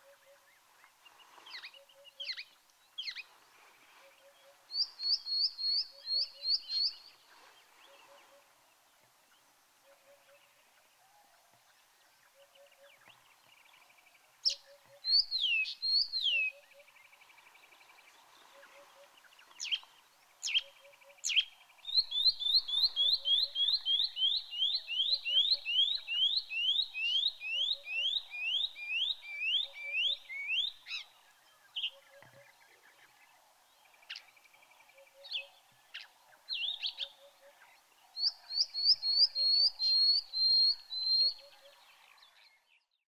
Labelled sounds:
Kalahari Scrub Robin (Cercotrichas paena)
- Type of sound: song